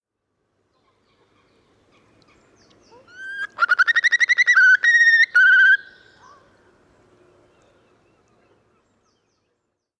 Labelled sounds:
Eurasian Curlew (Numenius arquata)
- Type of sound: call
- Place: Ireland (near Cobh), Cork, County Cork, Ireland
- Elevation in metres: 30
- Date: 2021-02-01 16:00